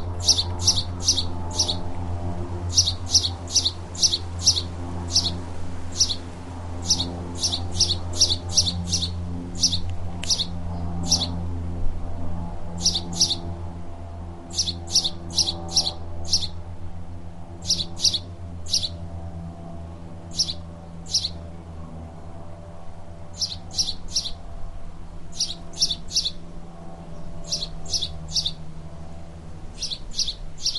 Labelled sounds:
House Sparrow (Passer domesticus)
- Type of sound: song?